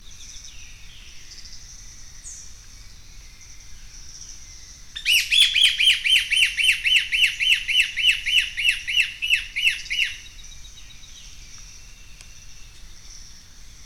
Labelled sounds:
White-collared Foliage-gleaner (Anabazenops fuscus)
- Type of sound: call
- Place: Boa Nova humid area, Bahia, Brazil
- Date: 2004-02-06 05:45
- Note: ID certainty 100%. (Archiv. tape 308 side B track 15 seq. B)